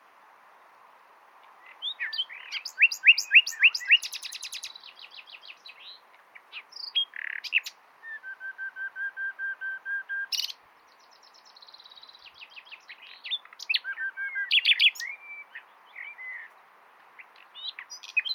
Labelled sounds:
Common Nightingale (Luscinia megarhynchos)
- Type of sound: song